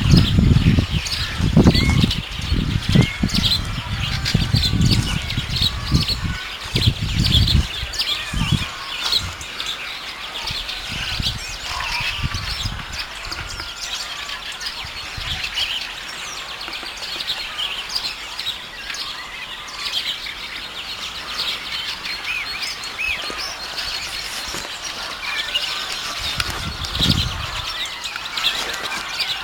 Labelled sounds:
Song Thrush (Turdus philomelos)
- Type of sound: song